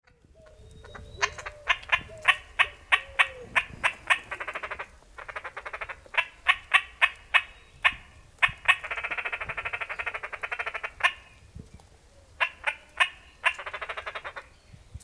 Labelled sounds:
Henna-capped Foliage-gleaner (Clibanornis rectirostris)
- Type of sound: call, song
- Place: Posse, Goiás, Brazil
- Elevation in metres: 800
- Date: 2013-08-29 08:30